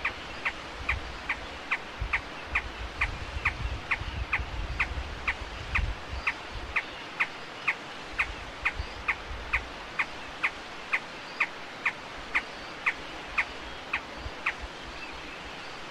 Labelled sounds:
Rufous-vented Tapaculo (Scytalopus femoralis)
- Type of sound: song